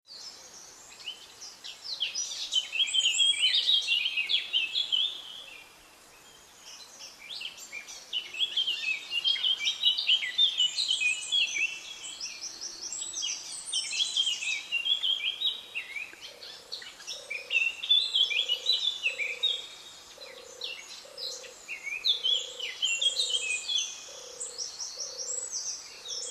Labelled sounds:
Eurasian Blackcap (Sylvia atricapilla)
- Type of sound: song
- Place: Santo André, Montalegre, Vila Real, Portugal
- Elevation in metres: 850
- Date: 2019-06-16 09:21